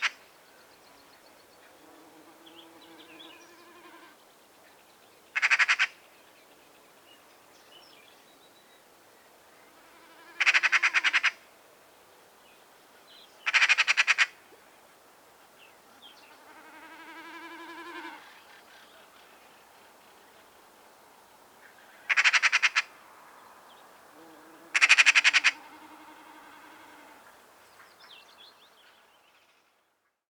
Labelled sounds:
Eurasian Magpie (Pica pica)
- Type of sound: song